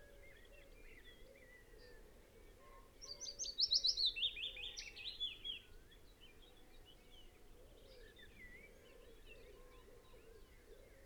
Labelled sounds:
Willow Warbler (Phylloscopus trochilus)
- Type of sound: song